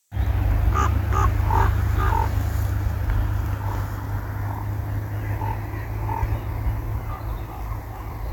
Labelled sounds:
Northern Raven (Corvus corax)
- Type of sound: flight call
- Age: adult
- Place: Bonchurch Down (near Ventnor), Isle of Wight, England, United Kingdom
- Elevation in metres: 160
- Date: 2021-04-14 13:45
- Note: Two birds. Amp